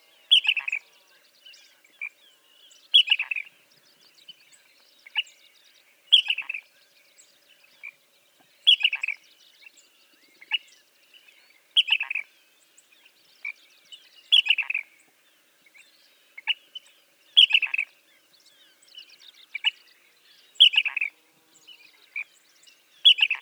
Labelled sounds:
Ash-throated Flycatcher (Myiarchus cinerascens)
- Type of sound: dawn song